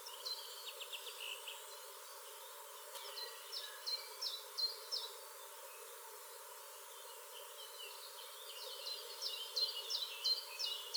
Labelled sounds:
Common Chiffchaff (Phylloscopus collybita)
- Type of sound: song